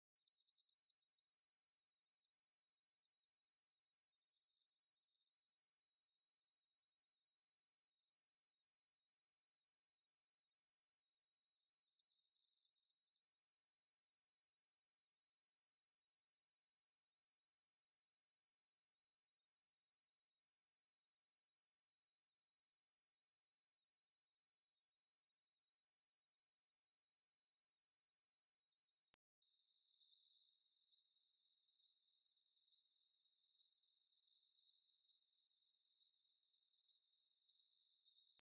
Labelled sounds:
Blue-capped Cordon-bleu (Uraeginthus cyanocephalus)
- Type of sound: call
- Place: Arusha Region, Tanzania
- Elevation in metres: 1600
- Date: 2018-06-12 11:00
- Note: In a wooded area. Poor quality recording but I think it is Blue-capped Cordon-bleu. This species was abundant in the area during the recording